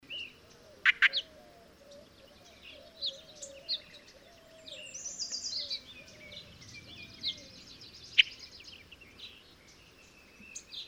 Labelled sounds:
Yellow-breasted Chat (Icteria virens)
- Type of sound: song, wingbeats in chases
- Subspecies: auricollis
- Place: San Simon Cienega, Cochise County, Arizona, United States
- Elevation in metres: 1100
- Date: 2015-05-05 08:51